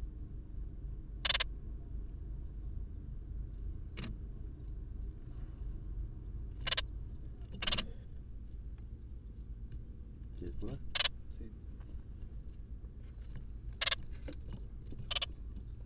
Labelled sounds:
Streak-backed Oriole (Icterus pustulatus)
- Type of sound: call